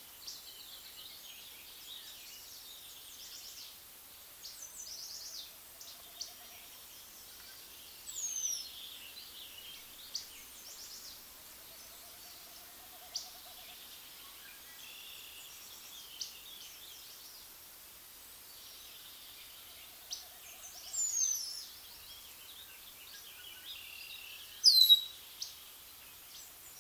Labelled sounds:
Red-winged Blackbird (Agelaius phoeniceus)